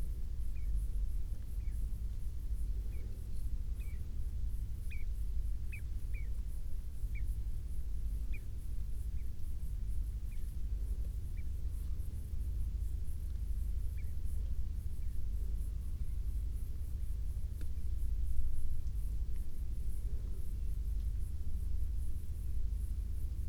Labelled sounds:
Eurasian Dotterel (Charadrius morinellus)